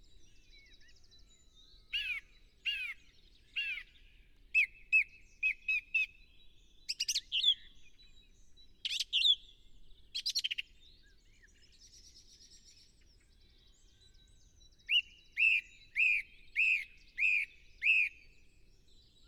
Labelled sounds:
Song Thrush (Turdus philomelos)
- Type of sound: song